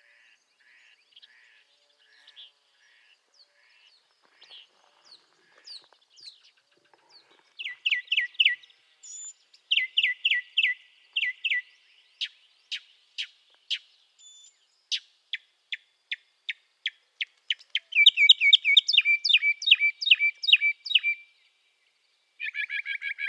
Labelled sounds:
Northern Mockingbird (Mimus polyglottos)